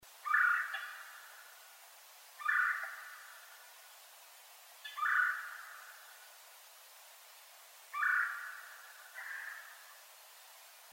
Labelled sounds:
Red-bellied Woodpecker (Melanerpes carolinus)
- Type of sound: call
- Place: Bald Mountain Park, North RA, Oakland County, MI, United States
- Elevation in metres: 280
- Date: 2016-04-05 10:00